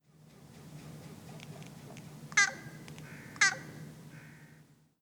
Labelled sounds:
Carrion Crow (Corvus corone)
- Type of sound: flight call
- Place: Cordes-sur-Ciel, Tarn, Occitanie, France
- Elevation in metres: 300
- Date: 2020-08-27 07:20